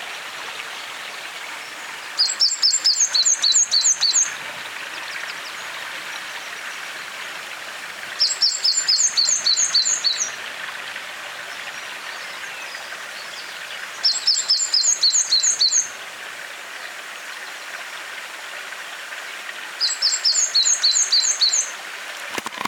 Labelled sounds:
Coal Tit (Periparus ater)
- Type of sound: song